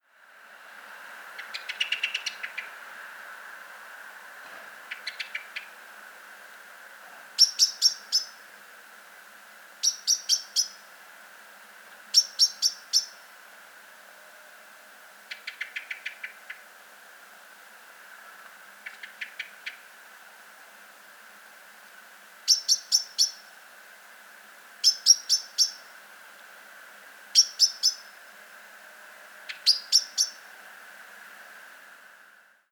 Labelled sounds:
Common Blackbird (Turdus merula)
- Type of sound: call
- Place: Tychy Hetmańska (near Tychy), Tychy, śląskie, Poland
- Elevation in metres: 260
- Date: 2020-02-06 06:23